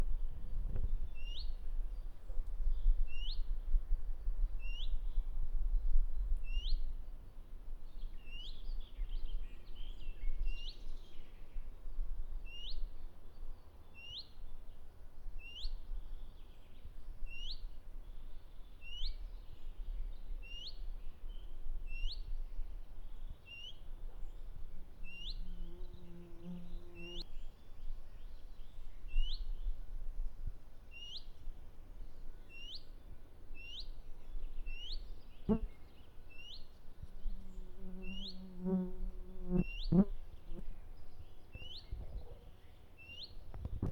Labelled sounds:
Willow Warbler (Phylloscopus trochilus)
- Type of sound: call
- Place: Marki, Wołomin County, Masovian Voivodeship, Poland
- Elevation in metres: 80
- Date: 2014-05-31 07:00